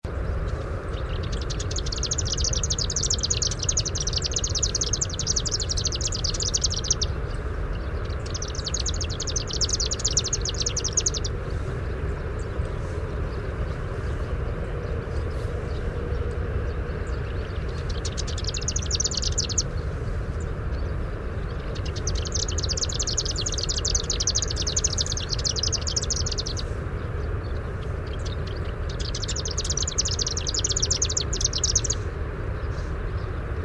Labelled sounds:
Strandsanger (Locustella pryeri)
- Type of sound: song?
- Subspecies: sinensis
- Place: China Qinhuangdao, Hebei, China
- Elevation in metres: 10
- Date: 2000-10-05